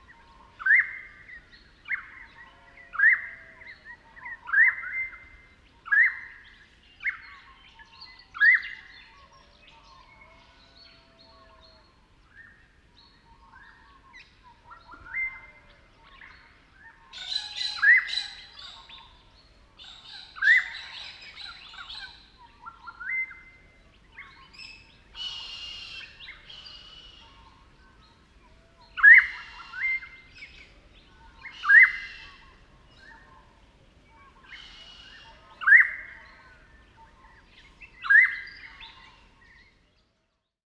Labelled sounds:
Little Friarbird (Philemon citreogularis)
- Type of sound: call